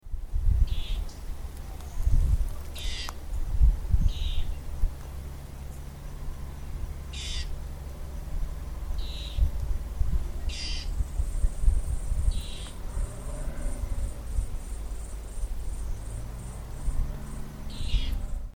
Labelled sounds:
Mocking Cliff Chat (Thamnolaea cinnamomeiventris)
- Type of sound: call
- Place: Gosho Park, Marondera, Zimbabwe
- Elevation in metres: 1600
- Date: 2012-10-28 13:00
- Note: probably ssp. odica